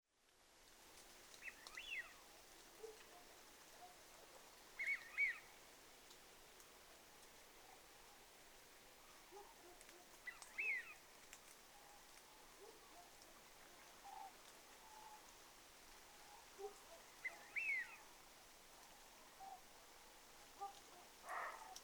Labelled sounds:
Eurasian Wigeon (Mareca penelope)
- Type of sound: call
- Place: Akcja Siemianowka Bird Ringing Station (near Siemianowka), Podlaskie Voivodeship, Poland
- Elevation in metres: 150
- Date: 2020-09-27 21:00